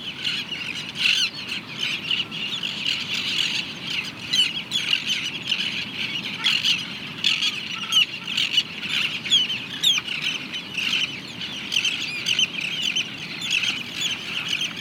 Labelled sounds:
Roseate Tern (Sterna dougallii)